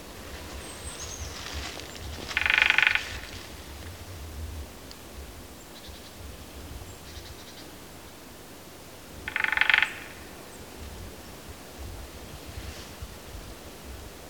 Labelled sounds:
Lesser Spotted Woodpecker (Dryobates minor)
- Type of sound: drumming
- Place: Roccatederighi, Grosseto, Italy
- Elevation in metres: 600
- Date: 2007-01-16 11:00